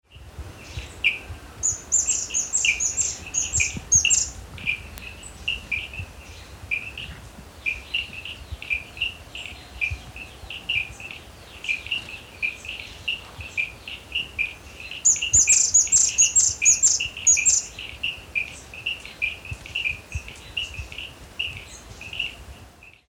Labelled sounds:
Black-capped Tyrannulet (Phyllomyias nigrocapillus)
- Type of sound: call
- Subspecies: nigrocapillus
- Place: Azuay: Cañayacu 7 km NNE Chaucha, Ecuador
- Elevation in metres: 3000
- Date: 1995-02-08 06:50